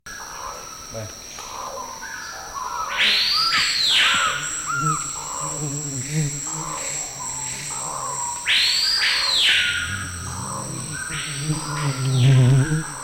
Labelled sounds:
Golden-collared Toucanet (Selenidera reinwardtii)
- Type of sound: song
- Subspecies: reinwardtii
- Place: PNN Chiribiquete, Solano, Caquetá, Colombia
- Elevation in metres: 350
- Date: 2001-02-01